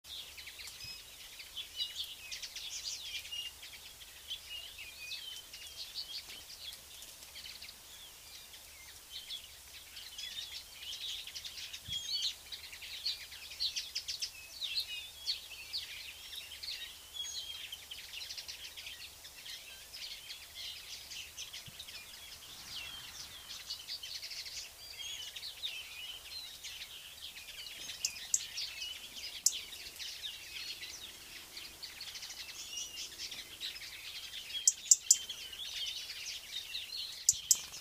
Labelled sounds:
Common Linnet (Linaria cannabina)
- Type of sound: call, flight call, song
- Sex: female, male
- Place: arroyo algarbe, hinojos, huelva, andalucía, Spain
- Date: 2016-01-14
- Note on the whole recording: Parte 9 de 9. Como este arroyo posee árboles en medio de un intrincado zarzal allí los pardillos se sienten seguros para socializar, descansar y acudir por la noche a dormir. Este songscape de pardillo representa la actividad de estas aves allí a lo largo de la tarde, y a pesar de que se escuchan otras muchas especies el pardillo siempre está presente en mayor o menor medida. En general la zona es un cauce de arroyo casi seco, a penas con algunos charcos por la poca precipitación que ha habido este otoño, rodeado de todo un mosaico de ecosistemas. En parte de las orillas persiste lo que sería la vegetación natural, que serían grandes álamos, tarajales y carrizos, pero los agricultores han mondado gran parte de la estructura vegetal del cauce. Más allá se alternan pinares, restos de alcornocales, eriales, algún viñedo y cercados para ganado. El tramo en el que está hecha la grabación conserva un tipido zarzal alternado con carrizales y algunos álamos dentro de esa maraña vegetal. Además concserva algo de corriente y dado que tuvo agua en lo peor del verano estuvo actuando de bebedero